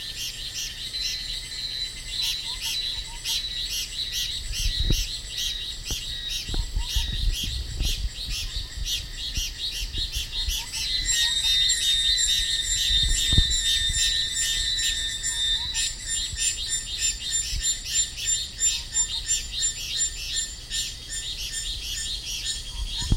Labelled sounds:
Steere's Liocichla (Liocichla steerii)
- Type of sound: alarm call